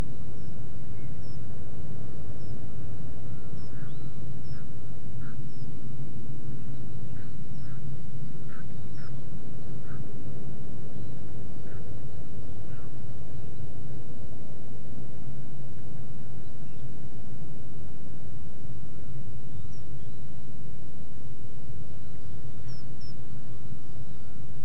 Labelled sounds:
Little Egret (Egretta garzetta)
- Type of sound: nocturnal flight call
- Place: Carne, Wexford, County Wexford, Ireland
- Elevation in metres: 0
- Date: 2022-11-18 02:30